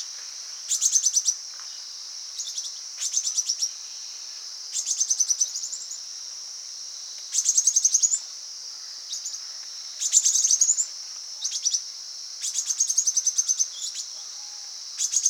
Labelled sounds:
Crimson Sunbird (Aethopyga siparaja)